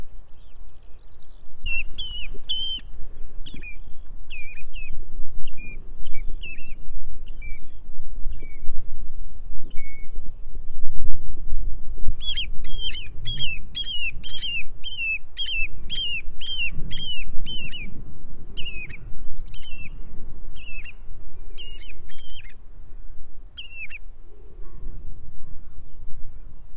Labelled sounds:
Common Redshank (Tringa totanus)
- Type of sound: flight call
- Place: Dundalk, Louth, County Louth, Ireland
- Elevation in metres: 0
- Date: 2022-03-06 10:00
- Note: Flushed while recording